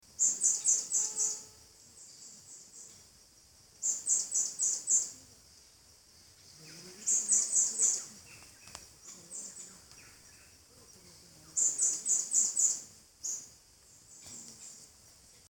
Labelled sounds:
Blue-throated Sapphire (Chlorestes eliciae)
- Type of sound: song
- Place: Parque Deininger, La Libertad, El Salvador
- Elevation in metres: 130
- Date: 2013-12-28 10:30